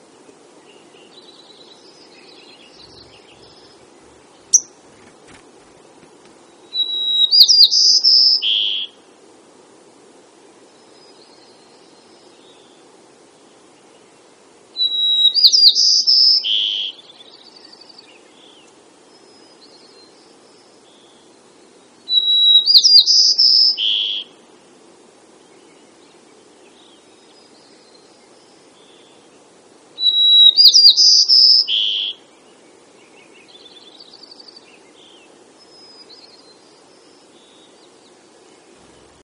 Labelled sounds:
White-crowned Sparrow (Zonotrichia leucophrys)